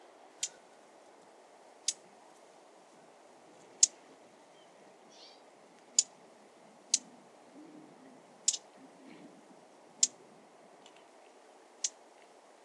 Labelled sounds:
Lesser Whitethroat (Curruca curruca)
- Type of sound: call
- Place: Holmögadd, Västerbottens län, Sweden
- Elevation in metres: 0
- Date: 2018-09-09 09:00